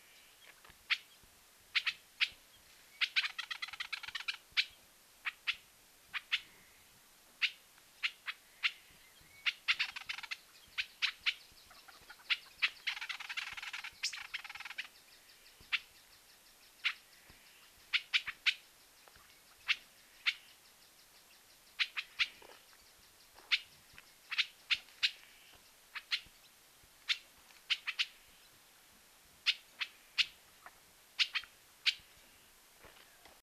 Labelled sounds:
Diademed Tanager (Stephanophorus diadematus)
- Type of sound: call